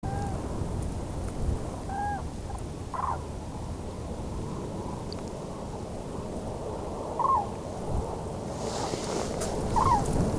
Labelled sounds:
Common Crane (Grus grus)
- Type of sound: flight call
- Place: Khromtau District, Aktobe, Kazakhstan
- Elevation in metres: 260
- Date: 2014-04-28 08:30